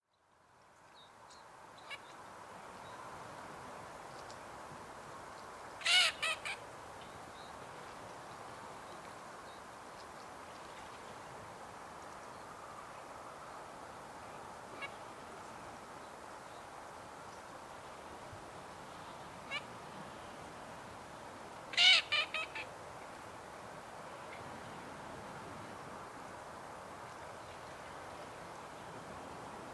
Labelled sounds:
Eurasian Teal (Anas crecca)
- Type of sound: call
- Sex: female
- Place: Sentina Natural Regional Reserve, San Benedetto del Tronto, AP, Italy
- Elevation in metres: 0
- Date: 2017-12-21 16:30
- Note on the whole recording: SNR 34dB (ISO/ITU) A pair in the water of a little pond, among reeds, only female call